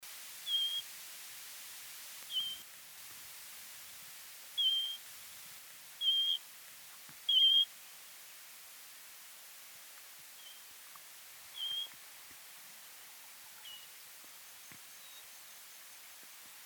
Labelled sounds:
Sooty Chat (Myrmecocichla nigra)
- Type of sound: song
- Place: near Oloololo Gate, Masai Mara, Narok County, Kenya
- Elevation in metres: 1700
- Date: 2018-11-26 09:02